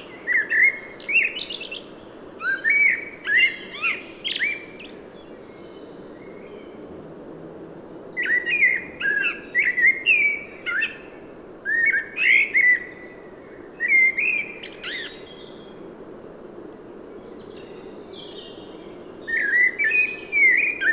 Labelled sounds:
Common Blackbird (Turdus merula)
- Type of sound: song